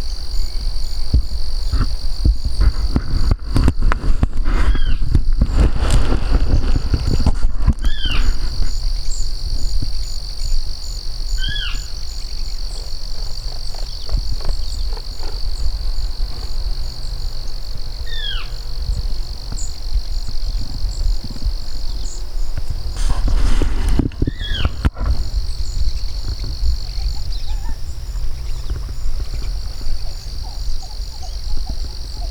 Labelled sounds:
Sora (Porzana carolina)
- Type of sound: call